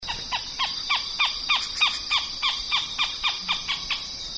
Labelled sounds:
Planalto Foliage-gleaner (Syndactyla dimidiata)
- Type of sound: song
- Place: Parque Estadual Veredas do Peruaçu, Brazil
- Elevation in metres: 750
- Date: 2010-07-13 17:47